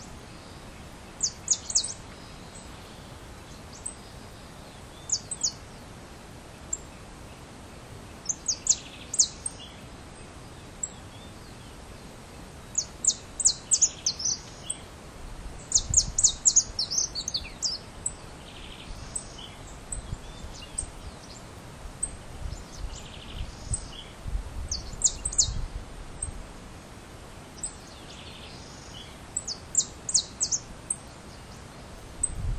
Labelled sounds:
Saffron Finch (Sicalis flaveola)
- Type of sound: song
- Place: Trilha do Talha-Mar, PARNA Lagoa do Peixe, Tavares, Rio Grande do Sul, Brazil
- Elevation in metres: 0
- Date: 2013-10-25 12:00
- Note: In pine grove adjacent to the Lagoa do Peixe